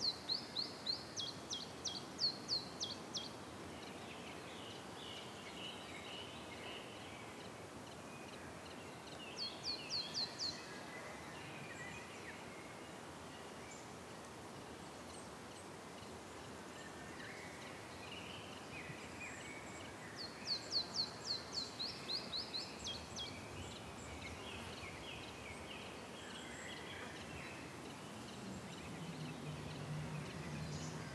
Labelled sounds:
Common Chiffchaff (Phylloscopus collybita)